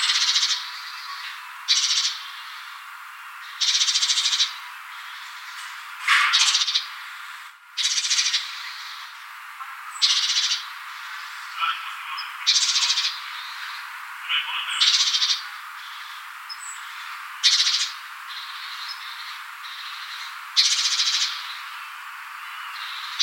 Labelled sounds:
Great Tit (Parus major)
- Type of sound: alarm call